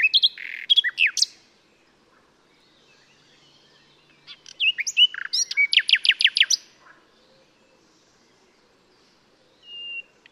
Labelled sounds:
Common Nightingale (Luscinia megarhynchos)
- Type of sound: song